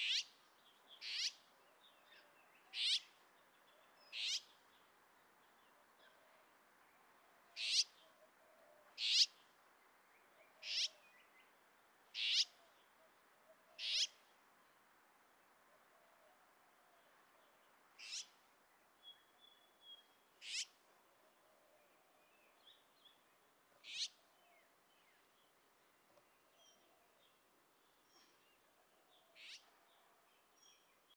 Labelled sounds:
Azure-winged Magpie (Cyanopica cyanus)